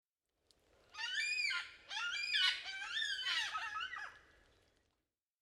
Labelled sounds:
Yellow-tailed Black Cockatoo (Zanda funerea)
- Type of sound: call
- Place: Royal National Park, New South Wales, Australia
- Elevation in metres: 100
- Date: 2013-04-09 08:30